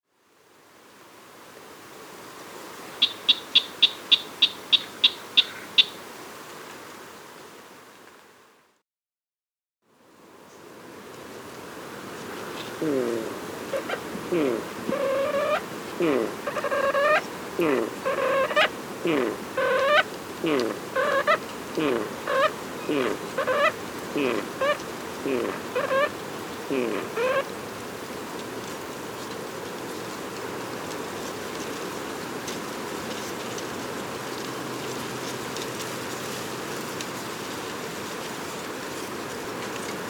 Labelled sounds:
Lewin's Rail (Lewinia pectoralis)
- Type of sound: call
- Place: Rosevears, West Tamar Council, Tasmania, Australia
- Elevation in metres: 0
- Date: 2019-08-31 12:30